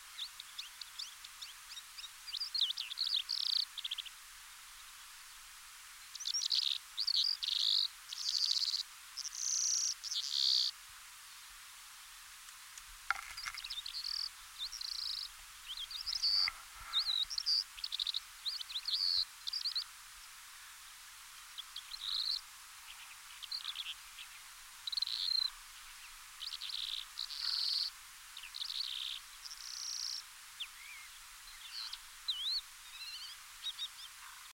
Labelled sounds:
Calandra Lark (Melanocorypha calandra)
- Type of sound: song